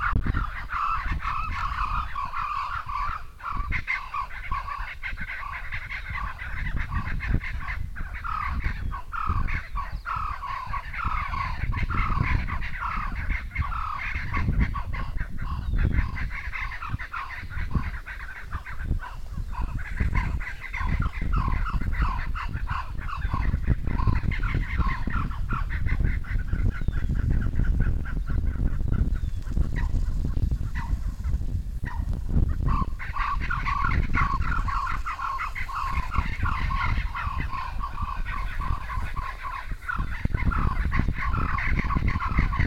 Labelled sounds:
Blue-winged Kookaburra (Dacelo leachii)